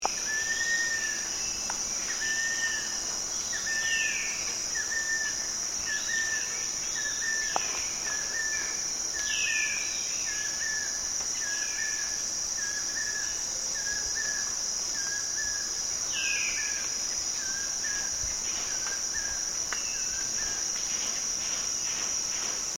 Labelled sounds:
Banded Kingfisher (Lacedo pulchella)
- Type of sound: song
- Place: Pahang; Deerland, Malaysia
- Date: 2009-11-14
- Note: Previously published on AVoCet as AV10538. Certainty: 100%. ID determined by: not specifically indicated; recordist normally sees birds recorded and indicates if any question; matches knowns. GPS: estimate from Google Earth